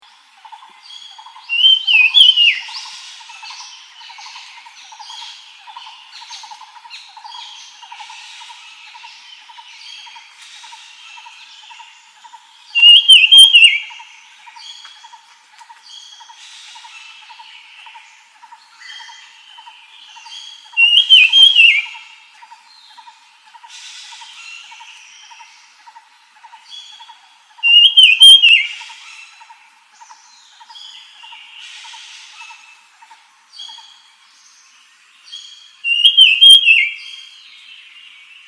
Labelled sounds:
Rufous-throated Fulvetta (Schoeniparus rufogularis)
- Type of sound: song
- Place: Cuc Phuong, Vietnam